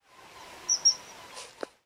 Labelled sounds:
Common Kingfisher (Alcedo atthis)
- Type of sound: call
- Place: Gmina Przemków (near Przemków), polkowicki, Województwo dolnośląskie, Poland
- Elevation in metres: 130
- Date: 2019-09-21 18:00
- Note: Comments: None. Recording modifications: High-pass filter 1000 Hz, 6.0 db. Normalized (DC offset, peak amplitude to -0.5 dB). Modified using Audacity. Recorded using Huawei P30 Lite. Habitat (inc. vegetation and level): Fish pond surrounded by a lush reed-bed. Behaviour: N/A. Sex (with ID cues): N/A. Weather and other conditions: Clear evening. Comments on other birds: N/A